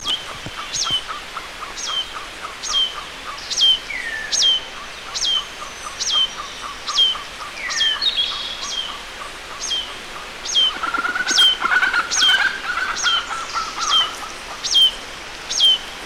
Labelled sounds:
Andean Guan (Penelope montagnii)
- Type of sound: call
- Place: Huacamayos ridge, Napo, Ecuador
- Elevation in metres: 2000
- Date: 2006-02-13 05:30
- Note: ID certainty 90%. (Archiv. tape 191 side A track 42 seq. A)